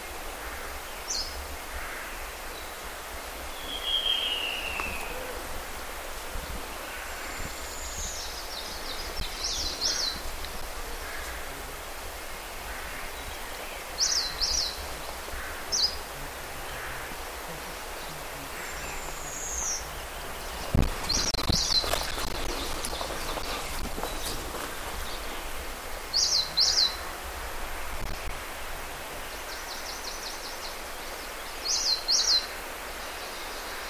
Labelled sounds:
Hume's Leaf Warbler (Phylloscopus humei)